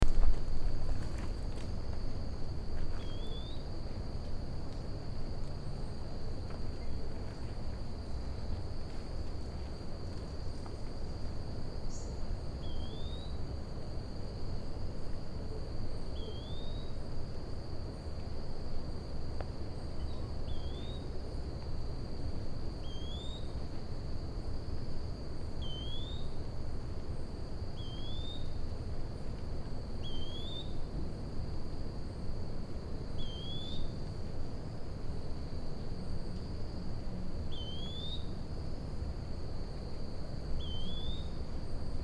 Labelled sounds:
Eastern Wood Pewee (Contopus virens)
- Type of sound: song
- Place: Bosques de Bavaria, Villavicencio, Meta, Colombia
- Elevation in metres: 650
- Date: 2017-11-11 15:00